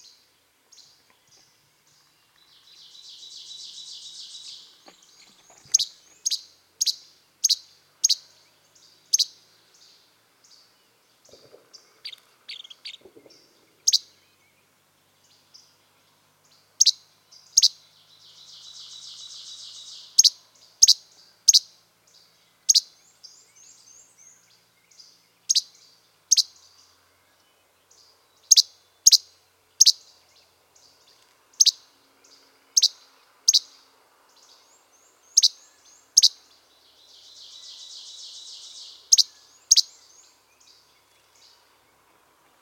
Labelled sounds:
Least Flycatcher (Empidonax minimus)